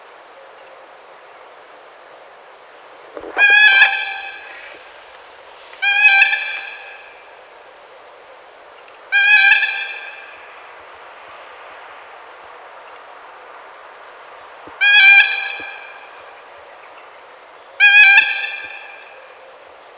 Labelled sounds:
Eurasian Coot (Fulica atra)
- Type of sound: call
- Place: Leiden, Leiden, Zuid-Holland, Netherlands
- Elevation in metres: 0
- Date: 2001-06-01